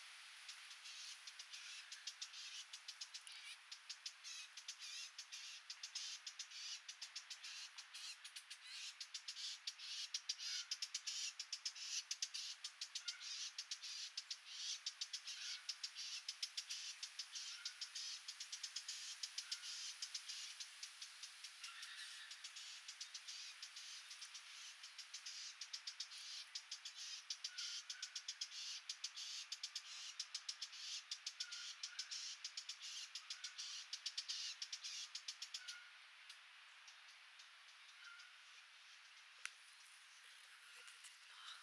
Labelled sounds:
Eurasian Blackcap (Sylvia atricapilla)